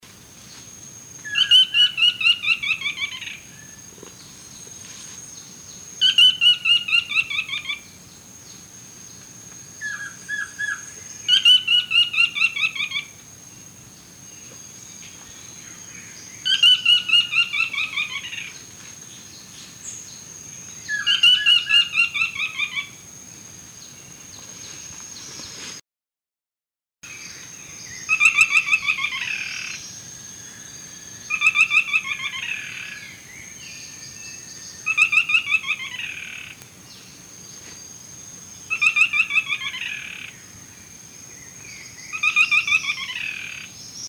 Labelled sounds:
Buff-throated Foliage-gleaner (Automolus ochrolaemus)
- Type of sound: song
- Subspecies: pallidigularis
- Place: Los Ríos: 'Río Palenque Science Center', Ecuador
- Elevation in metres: 300
- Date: 1992-09-18 06:10